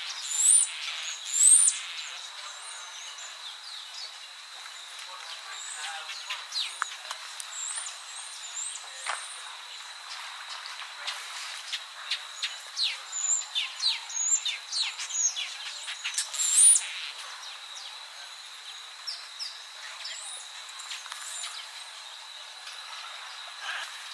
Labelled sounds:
Taveta Weaver (Ploceus castaneiceps)